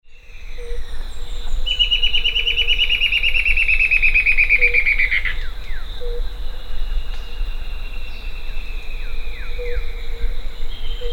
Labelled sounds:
White-browed Antbird (Myrmoborus leucophrys)
- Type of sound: song
- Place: Quebrada Upaquihua (Tarapoto) San Martin, Peru
- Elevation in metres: 250
- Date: 2008-12-11 10:30